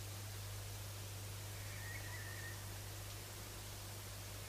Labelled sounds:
Eurasian Curlew (Numenius arquata)
- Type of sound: nocturnal flight call
- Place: Pléhédel, Côtes-d'Armor, Bretagne, France
- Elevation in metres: 90
- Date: 2020-10-16 00:30